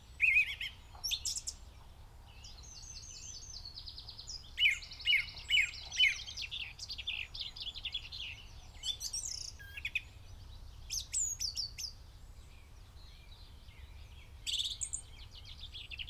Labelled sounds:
Song Thrush (Turdus philomelos)
- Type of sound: song